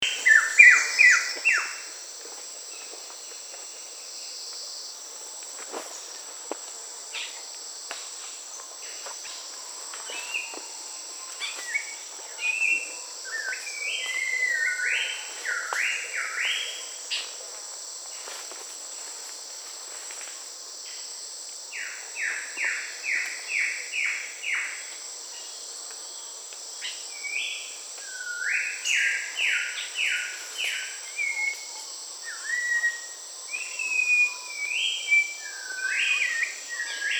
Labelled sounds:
Biak Monarch (Symposiachrus brehmii)
- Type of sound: call, song
- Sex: male
- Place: Biak, Papua Barat (West Papua), Indonesia
- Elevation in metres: 120
- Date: 2013-07-16 08:39
- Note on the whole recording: Same male as XC167007, XC167008. Various calls (song?) on this track, in particular from 0:31 s to 0:36 s, and some different downslurred calls at 1:31 (1 min 31 sec)